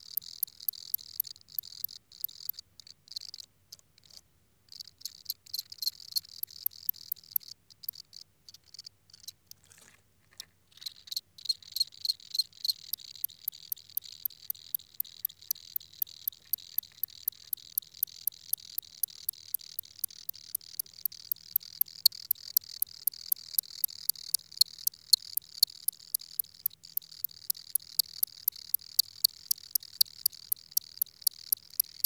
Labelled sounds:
Field Cricket (Gryllus campestris)
- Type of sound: courtship song